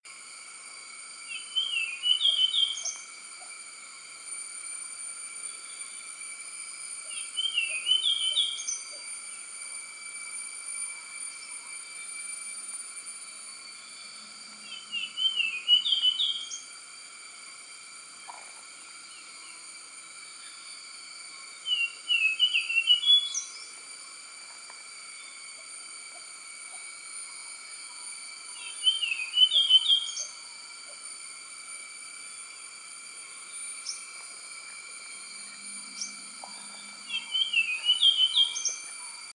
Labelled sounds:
Pale Blue Flycatcher (Cyornis unicolor)
- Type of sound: song
- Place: Panti Bird Sanctuary, Johor, Malaysia
- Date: 2018-03-31 14:44